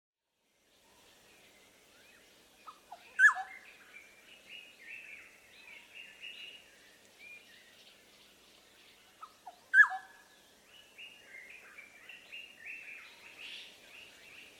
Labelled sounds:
Black-headed Oriole (Oriolus larvatus)
- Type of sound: song
- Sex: male
- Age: adult
- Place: Ithala Game Reserve, Pongola district, KwaZulu-Natal, South Africa
- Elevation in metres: 1000
- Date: 2002-11-22 07:30
- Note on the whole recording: A male singing from the canopy of a tree in open woodland. Minimal high pass filtering applied; normalized to -3dB